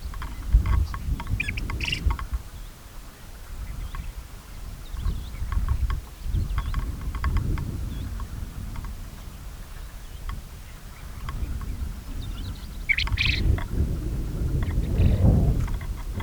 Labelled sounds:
Japanese Quail (Coturnix japonica)
- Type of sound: song